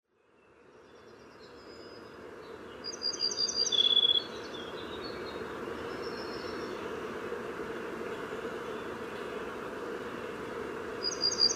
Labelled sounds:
Ortolan Bunting (Emberiza hortulana)
- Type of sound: song
- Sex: male
- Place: Wielkopolski National Park, Wielkopolskie Voivodeship, Poland
- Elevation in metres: 90
- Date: 2014-05-26 07:00
- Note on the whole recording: habitat: forest edge near crop field